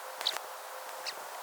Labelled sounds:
Richard's Pipit (Anthus richardi)
- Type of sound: call, flight call
- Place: Baikal Ringing Station, Tankhoy, Irkutsk, Russian Federation
- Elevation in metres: 440
- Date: 2018-05-15 16:33